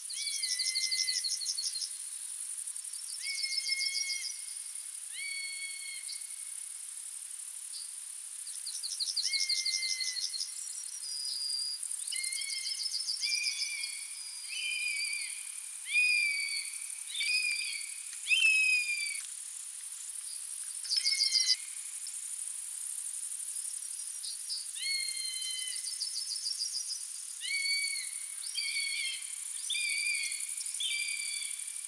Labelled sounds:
Common Buzzard (Buteo buteo)